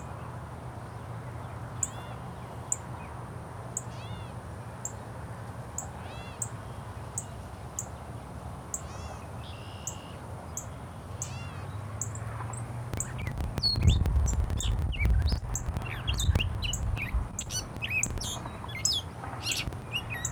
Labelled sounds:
Grey Catbird (Dumetella carolinensis)